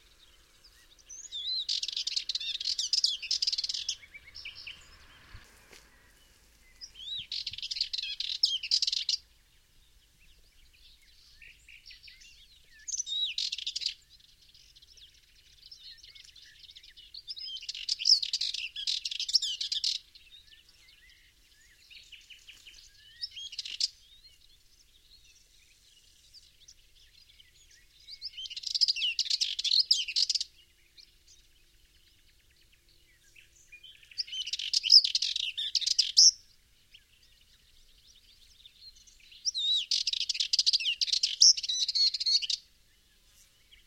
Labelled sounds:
Sardinian Warbler (Curruca melanocephala)
- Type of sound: song